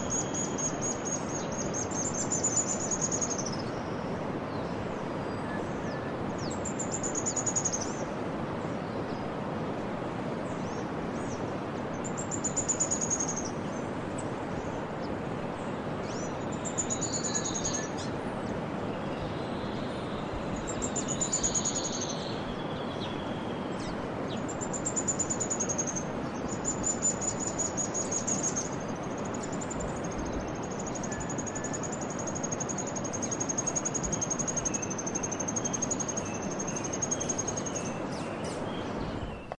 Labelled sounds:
Ash-browed Spinetail (Cranioleuca curtata)
- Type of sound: song